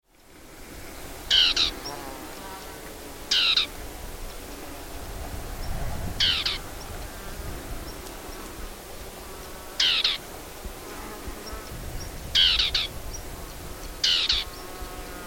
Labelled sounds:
Dartford Warbler (Curruca undata)
- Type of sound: call
- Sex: male
- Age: adult
- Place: Brañas de Xestoso, Silleda, Pontevedra, Galicia, Spain
- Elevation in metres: 700
- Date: 2021-05-02 11:30
- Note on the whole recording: Calling while jumping on gorse tips. HPF 400 Hz